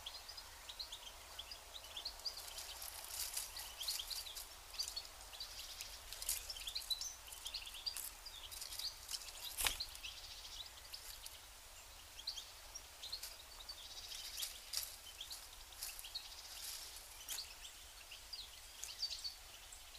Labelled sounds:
European Goldfinch (Carduelis carduelis)